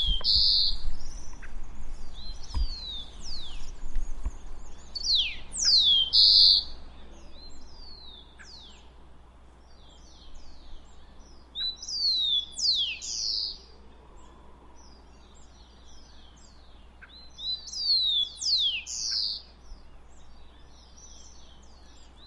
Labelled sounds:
Rufous-collared Sparrow (Zonotrichia capensis)
- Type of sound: song